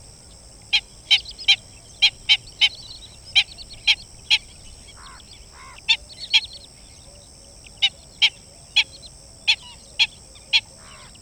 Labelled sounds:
Black-winged Stilt (Himantopus himantopus)
- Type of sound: alarm call
- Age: adult
- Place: Hanchinal, Bijapur, Karnataka, India
- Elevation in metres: 550
- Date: 2019-12-27 07:41